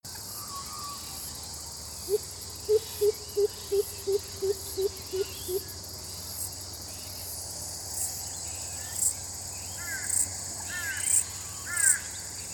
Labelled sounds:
Pheasant Coucal (Centropus phasianinus)
- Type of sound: call
- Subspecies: phasianinus
- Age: adult
- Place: Aspley, Brisbane City, Queensland, Australia
- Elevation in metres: 30
- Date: 2020-01-20 08:25